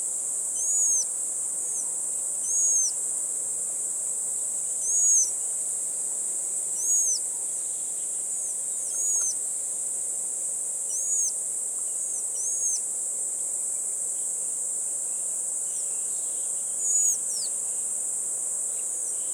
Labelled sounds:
Small Minivet (Pericrocotus cinnamomeus)
- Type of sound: call